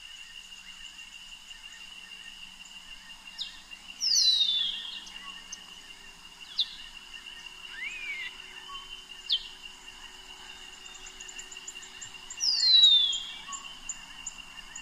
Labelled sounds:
Slender-billed Greenbul (Stelgidillas gracilirostris)